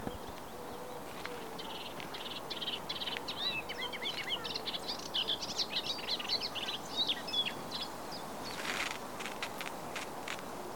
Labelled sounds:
Melodious Warbler (Hippolais polyglotta)
- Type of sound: anthropogenic:, song
- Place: Great Britain (near Lickey), Worcestershire, England, United Kingdom
- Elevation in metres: 220
- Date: 2021-06-19 03:00
- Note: No filtering was applied to the recording. Located a mere 10 miles from the centre of the UKs second city to the east and 20 miles from Worcester in the south – the Lickey Hills Country Park is set in 524 acres of rolling wood and heathland. A series of hills – Beacon at 295m, Rose at 285m, Rednal at 268m, Cofton at 263m and Bilberry at 260m. A 'vagrant' Melodious Warbler in Worcs, UK was found singing from strip of birch saplings growing on a ridge on the Lickey Hills. The bird sang spasmodically in short intermittent strophes, mostly from low cover, but once from the top of the 3m birch sapling where the following observations were made. A small Hippolais warbler with browny upper parts darkening towards primaries and tail: yellow underparts and face. A dark eye stood out on the otherwise pale unmarked face, a prominent orange-yellow bill was slightly darker along upper mandible. No obvious pale wing panel